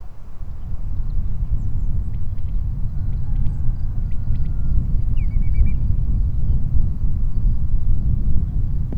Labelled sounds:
Common Redshank (Tringa totanus)
- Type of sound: call
- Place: Paul da Pedreira do Cabo Da Praia, Praia da Vitória, Azores, Portugal
- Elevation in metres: 0
- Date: 2022-09-13 18:07